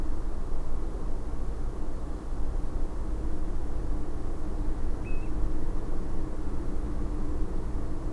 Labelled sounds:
Common Ringed Plover (Charadrius hiaticula)
- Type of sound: nocturnal flight call
- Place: Great Britain (near Shirley), West Midlands, England, United Kingdom
- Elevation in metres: 130
- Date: 2023-09-23 04:54
- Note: +5 gain applied to this single NFC recording of a Common Ringed Plover migrating over a West Midlands suburban garden